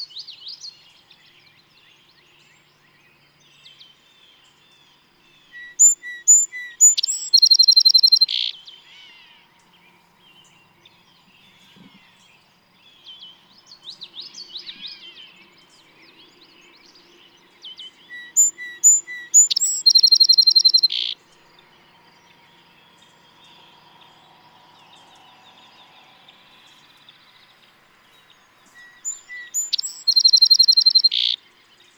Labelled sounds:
Song Sparrow (Melospiza melodia)
- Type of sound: song